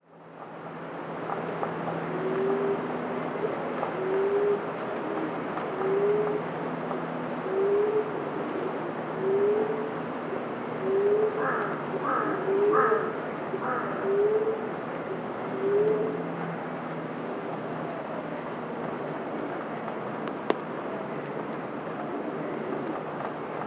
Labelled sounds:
Common Emerald Dove (Chalcophaps indica)
- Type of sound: song
- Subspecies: indica
- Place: Khlong Suan, Khlong Saeng Wildlife Sanctuary, Suratthani Province, Thailand
- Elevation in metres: 110
- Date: 2016-02-22 07:15